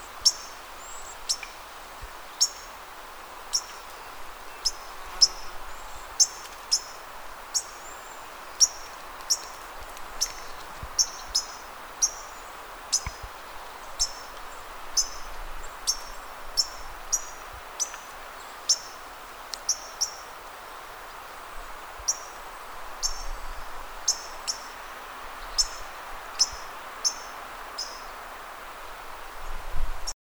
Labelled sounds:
White-crowned Sparrow (Zonotrichia leucophrys)
- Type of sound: call